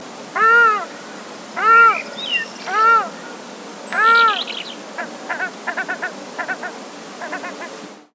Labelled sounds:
Ruddy Shelduck (Tadorna ferruginea)
- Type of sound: flight call
- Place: Kavaki, Lesbos, Greece
- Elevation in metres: 10
- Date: 2014-04-29 10:00